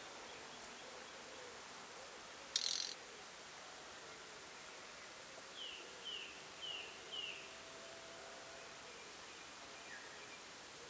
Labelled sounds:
Marsh Warbler (Acrocephalus palustris)